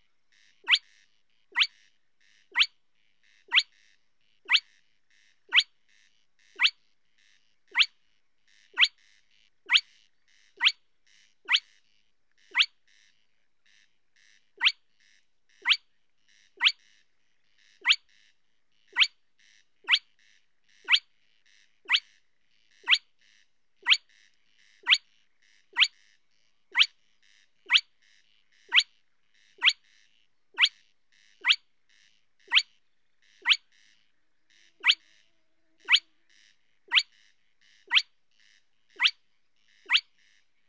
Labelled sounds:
Spotted Crake (Porzana porzana)
- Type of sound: song